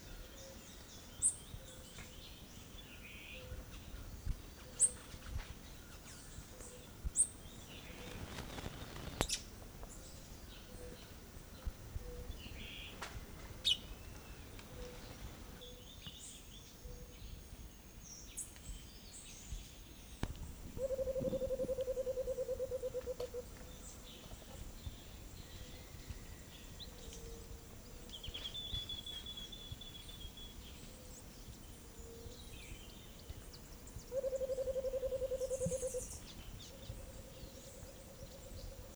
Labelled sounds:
Red-headed Barbet (Eubucco bourcierii)